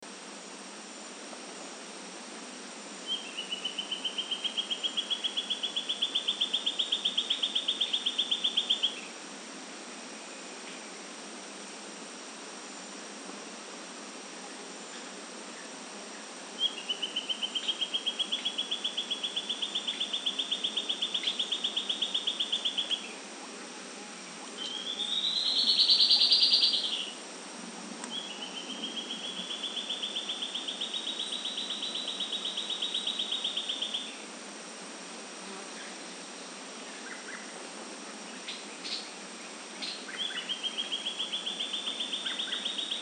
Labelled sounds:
Silvered Antbird (Sclateria naevia)
- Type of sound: song
- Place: Floresta Ombrófila de Transição, Mata da Água Fria, Guaraí, Tocantins, Brazil
- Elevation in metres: 280
- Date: 2014-03-19 09:00